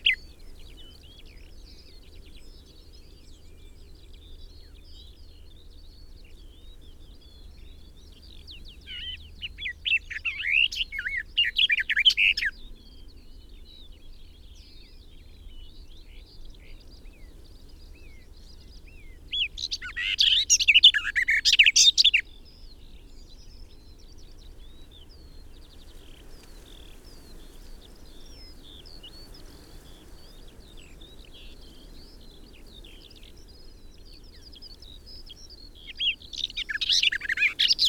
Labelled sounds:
Garden Warbler (Sylvia borin)
- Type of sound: song